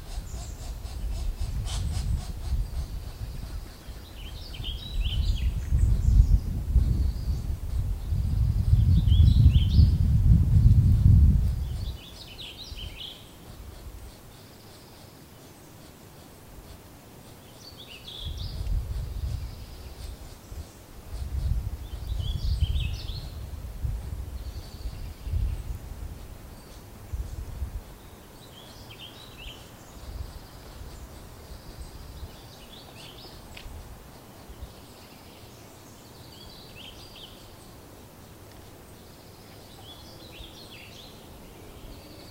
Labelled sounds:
Pileated Woodpecker (Dryocopus pileatus)